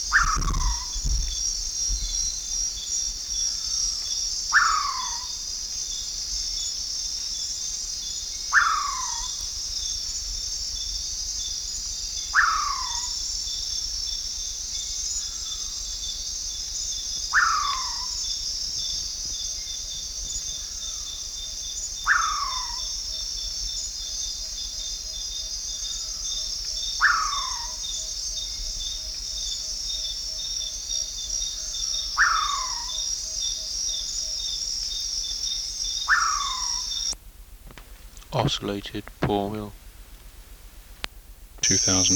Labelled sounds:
Ocellated Poorwill (Nyctiphrynus ocellatus)
- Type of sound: song